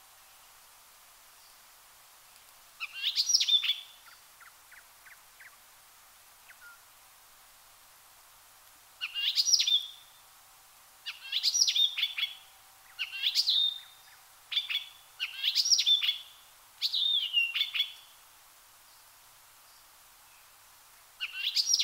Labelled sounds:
Blyth's Reed Warbler (Acrocephalus dumetorum)